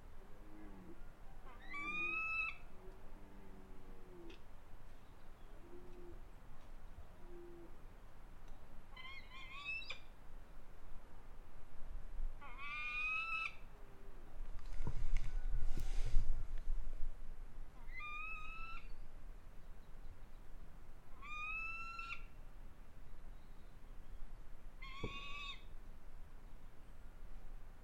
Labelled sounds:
Peregrine Falcon (Falco peregrinus)
- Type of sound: call